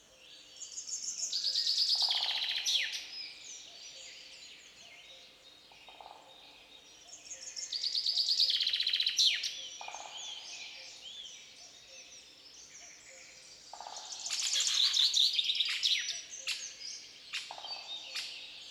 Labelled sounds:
Common Chaffinch (Fringilla coelebs)
- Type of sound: song